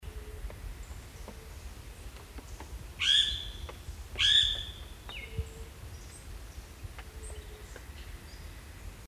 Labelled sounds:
Golden-olive Woodpecker (Colaptes rubiginosus)
- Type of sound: call
- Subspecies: alleni
- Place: Magdalena: San Lorenzo ridge, Sierra Nevada de Santa Marta, Colombia
- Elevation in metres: 2175
- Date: 2007-02-11 07:30
- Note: Humid forest. Krabbe (2008) cut 1. Tape reference: A 437-438